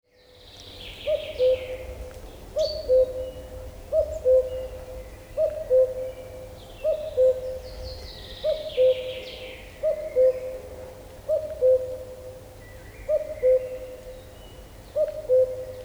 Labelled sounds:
Common Cuckoo (Cuculus canorus)
- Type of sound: song
- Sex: male
- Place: Salgótarján, Salgótarjáni, Nógrád County, Hungary
- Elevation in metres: 550
- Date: 2014-05-05 14:46